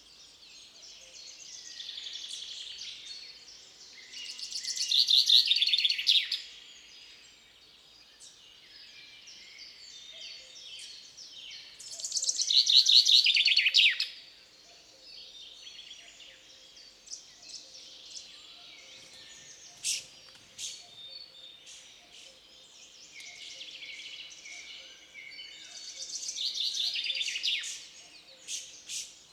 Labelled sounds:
Common Chaffinch (Fringilla coelebs)
- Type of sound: song